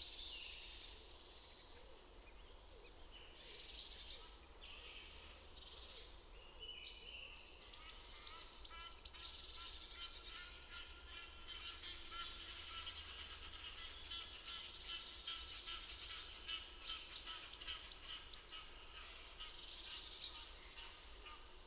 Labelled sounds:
Eurasian Blue Tit (Cyanistes caeruleus)
- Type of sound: song